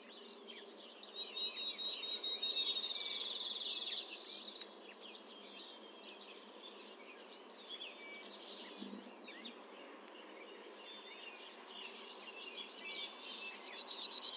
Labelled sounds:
Prairie Warbler (Setophaga discolor)
- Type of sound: song